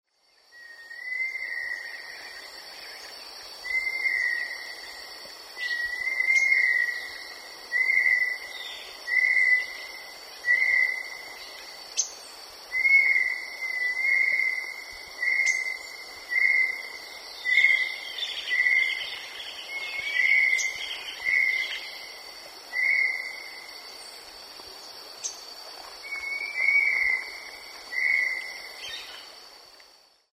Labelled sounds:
Little Tinamou (Crypturellus soui)
- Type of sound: song
- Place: San Isidro-Cerro Turimiquire, Venezuela
- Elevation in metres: 800
- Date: 2006-12-16 18:00